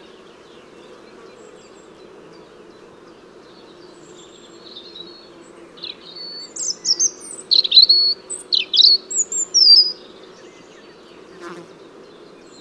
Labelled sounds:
European Robin (Erithacus rubecula)
- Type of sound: song